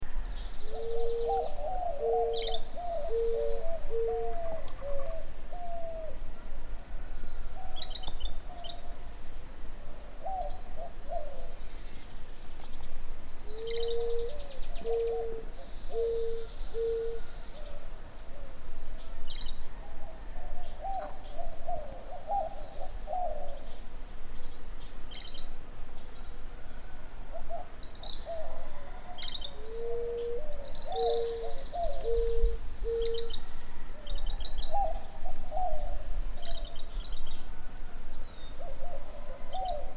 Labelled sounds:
Puerto Rican Flycatcher (Myiarchus antillarum)
- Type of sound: call
- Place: Guánica State Forest, Guánica, Puerto Rico
- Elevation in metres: 190
- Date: 2014-03-08 08:00
- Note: Same session and individual as XC173613. Mellow twitter given repeatedly in cut. Signal amplified several dB. Habitat is dry tropical forest